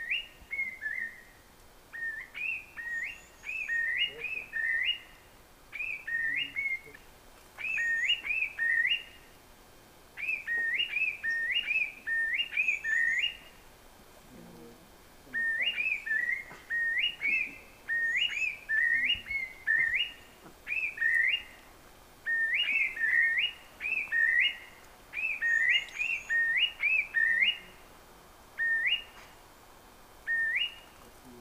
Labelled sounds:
Mount Victoria Babax (Pterorhinus woodi)
- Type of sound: song